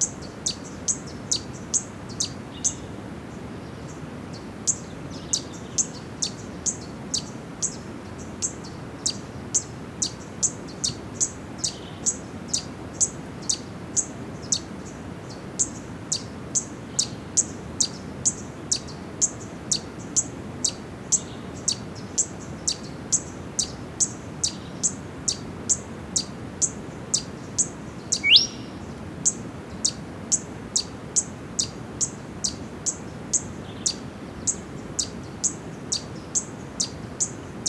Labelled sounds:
White-vented Violetear (Colibri serrirostris)
- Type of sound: song